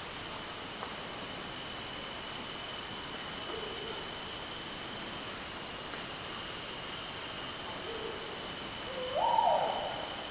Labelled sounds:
African Wood Owl (Strix woodfordii)
- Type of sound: call